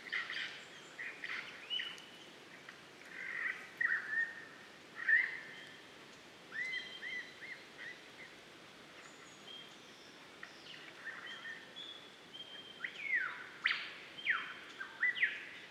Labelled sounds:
Superb Lyrebird (Menura novaehollandiae)
- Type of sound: song